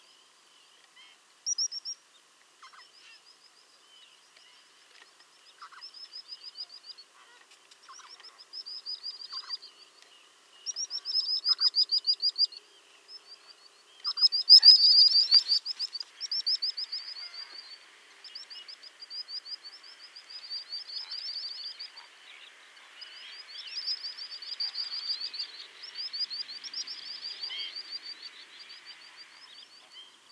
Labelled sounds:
Common Sandpiper (Actitis hypoleucos)
- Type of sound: call, flight call
- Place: Hyères, Var, Provence-Alpes-Côte d'Azur, France
- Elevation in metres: 0
- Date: 2017-09-10 07:30